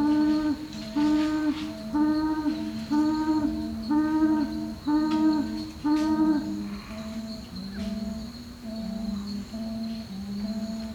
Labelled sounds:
Papuan Frogmouth (Podargus papuensis)
- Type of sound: song